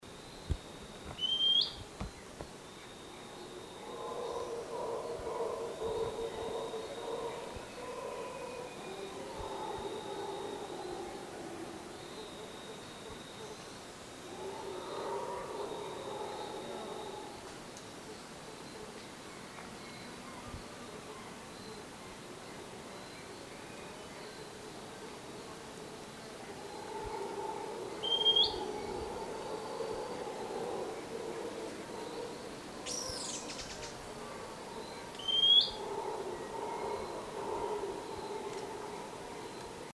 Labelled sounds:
Loja Tyrannulet (Zimmerius flavidifrons)
- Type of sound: call
- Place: Campo Verde, Tumbes, Peru
- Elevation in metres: 750
- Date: 2009-06-18 06:30